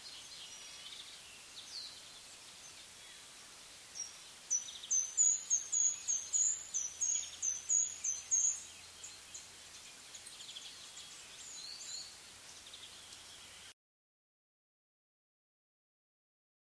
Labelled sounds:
Short-toed Treecreeper (Certhia brachydactyla)